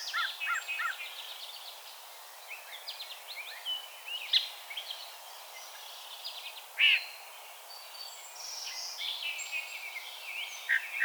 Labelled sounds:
Yellow-breasted Chat (Icteria virens)
- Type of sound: song